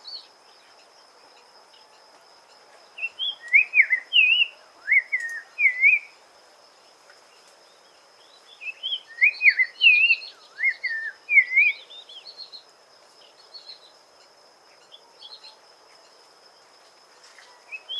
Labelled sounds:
Black-crowned Tchagra (Tchagra senegalus)
- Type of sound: song